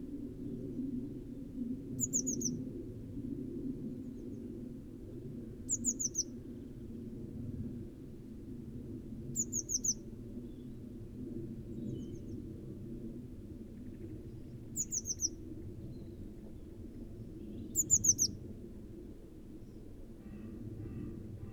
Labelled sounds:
Eurasian Blue Tit (Cyanistes caeruleus)
- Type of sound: call